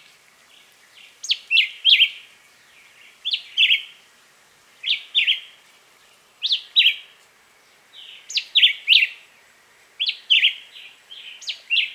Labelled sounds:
Black-whiskered Vireo (Vireo altiloquus)
- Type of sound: song